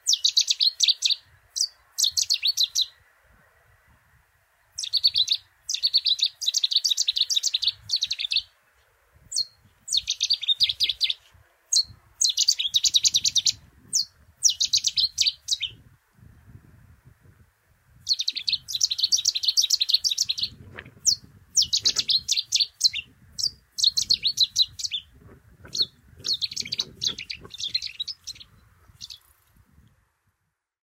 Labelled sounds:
Cetti's Warbler (Cettia cetti)
- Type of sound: song